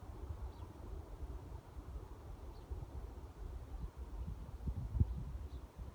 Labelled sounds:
Richard's Pipit (Anthus richardi)
- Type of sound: call
- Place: Driel, Overbetuwe, Gelderland, Netherlands
- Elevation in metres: 10
- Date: 2018-12-01 12:00